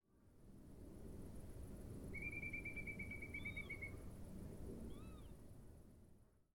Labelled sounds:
Eurasian Whimbrel (Numenius phaeopus)
- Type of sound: aberrant, flight call
- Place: Gouderak, Krimpenerwaard, Zuid-Holland, Netherlands
- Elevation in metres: 0
- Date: 2021-08-11 23:30